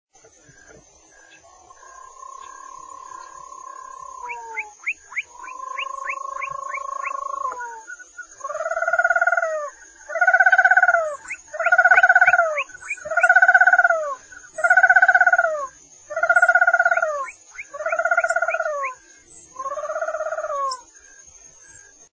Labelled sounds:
Ash-throated Crake (Mustelirallus albicollis)
- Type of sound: call
- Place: General Alvear Department, Corrientes (Bañado Santa Rosa), Argentina
- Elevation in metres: 70
- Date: 2003-12-04 18:00
- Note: Call of a bird hidden in marsh vegetation